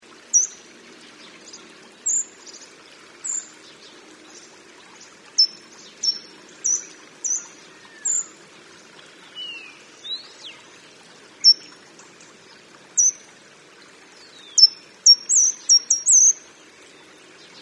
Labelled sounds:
Short-toed Treecreeper (Certhia brachydactyla)
- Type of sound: call
- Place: Abrera, El Baix Llobregat, Catalunya, Spain
- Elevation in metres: 100
- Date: 2022-01-02 11:00